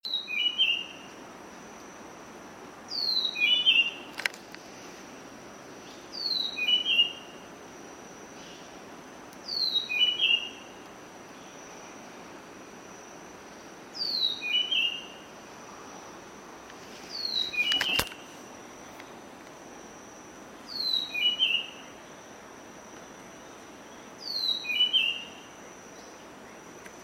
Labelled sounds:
White-breasted Wood Wren (Henicorhina leucosticta)
- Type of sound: song
- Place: La Ceiba, Departamento de Atlántida, Honduras
- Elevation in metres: 100
- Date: 2020-03-07 08:00
- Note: Audio extracted from video taken with Canon digital camera and then modified following ebird guidelines (ends cut & normalized) using Audacity